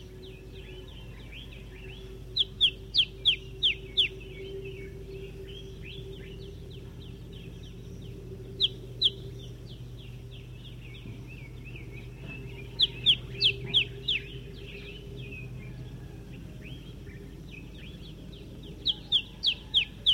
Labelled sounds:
Splendid Sunbird (Cinnyris coccinigastrus)
- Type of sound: song